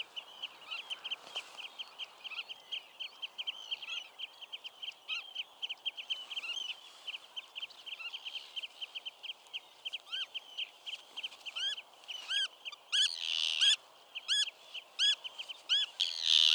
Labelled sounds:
Arctic Tern (Sterna paradisaea)